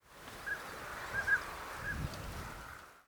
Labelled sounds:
Northern Pintail (Anas acuta)
- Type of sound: call
- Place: Altura, Castro Marim, Faro, Portugal
- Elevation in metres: 30
- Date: 2019-11-13 17:03